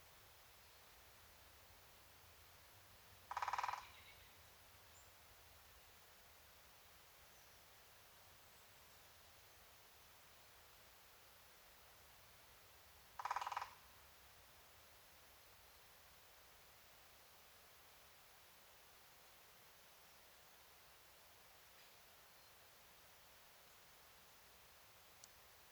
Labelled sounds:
Great Spotted Woodpecker (Dendrocopos major)